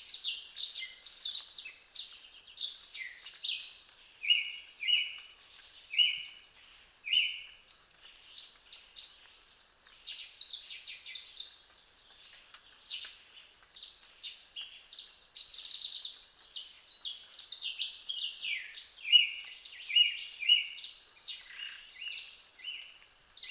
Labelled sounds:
Ochre-breasted Tanager (Chlorothraupis stolzmanni)
- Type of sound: song